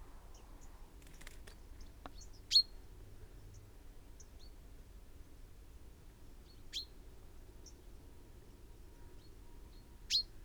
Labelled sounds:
Common Chaffinch (Fringilla coelebs)
- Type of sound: call
- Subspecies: coelebs
- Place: Ryedale District (near Weaverthorpe), North Yorkshire, England, United Kingdom
- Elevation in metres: 90
- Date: 2021-10-17 07:54